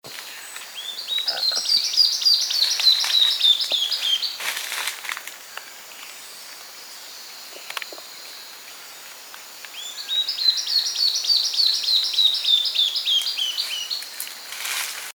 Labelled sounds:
Spot-backed Antbird (Hylophylax naevius)
- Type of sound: song
- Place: Serra Nova, Cristalino Jungle Lodge, Mato Grosso, Brazil
- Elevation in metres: 340
- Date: 2018-09-21 07:00